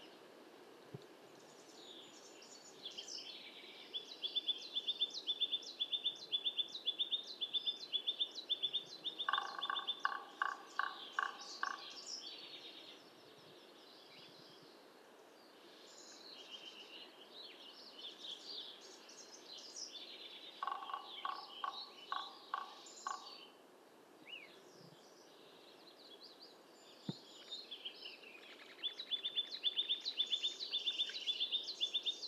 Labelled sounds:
Williamson's Sapsucker (Sphyrapicus thyroideus)